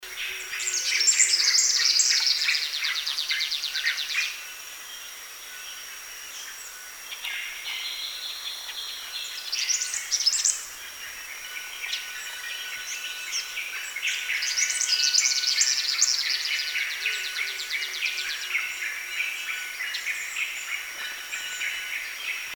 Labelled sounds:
Northern Double-collared Sunbird (Cinnyris reichenowi)
- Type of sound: song
- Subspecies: reichenowi
- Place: Kirinyaga County, Kenya
- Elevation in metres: 1950
- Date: 2018-11-14 11:08